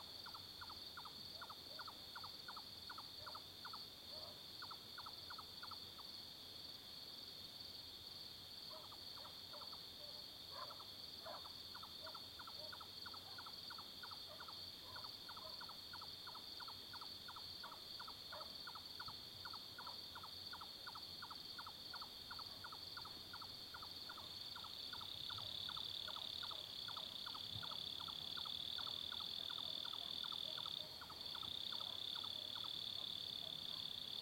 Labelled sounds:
Red-necked Nightjar (Caprimulgus ruficollis)
- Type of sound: song